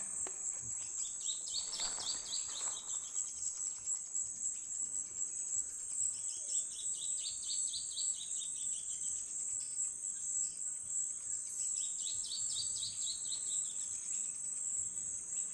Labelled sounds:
Rufous-tailed Xenops (Microxenops milleri)
- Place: Novo Airão, Amazonas, Brazil
- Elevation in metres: 60
- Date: 2020-12-26 15:00